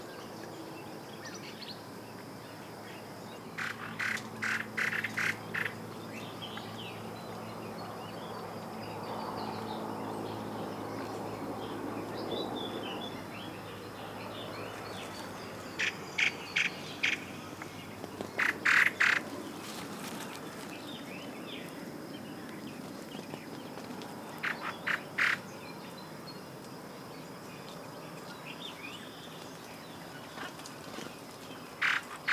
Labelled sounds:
Terrestrial Brownbul (Phyllastrephus terrestris)
- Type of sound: call
- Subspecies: suahelicus
- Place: Lower Imenti Forest (near Ruiri Town), Forest, Meru County, Kenya
- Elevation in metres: 1400
- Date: 2023-03-09 14:00
- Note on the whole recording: These birds originally described under the name bensoni, widely treated as synonym of suahelicus today